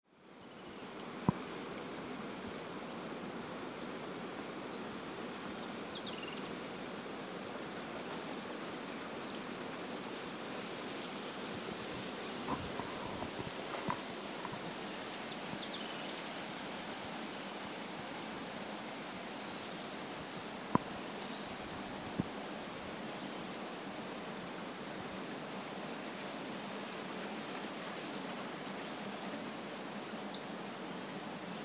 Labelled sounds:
Yellow-browed Sparrow (Ammodramus aurifrons)
- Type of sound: song
- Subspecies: aurifrons
- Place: ACM Riberas del Zamora, Limón Indanza, Morona Santiago, Ecuador
- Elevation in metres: 800
- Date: 2014-03-21 14:00